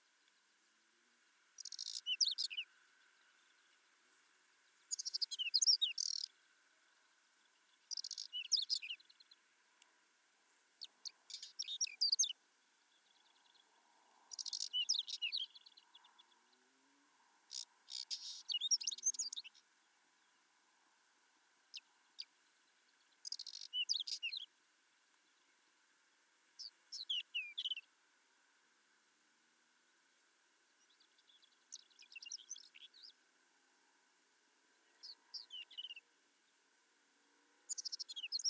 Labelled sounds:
Whinchat (Saxicola rubetra)
- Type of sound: song